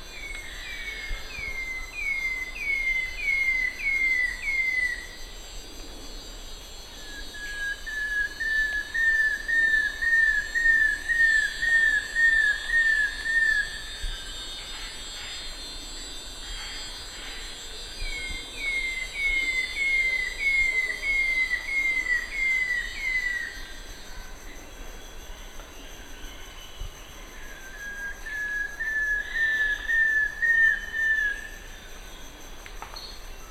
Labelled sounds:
Black-throated Antshrike (Frederickena viridis)
- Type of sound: song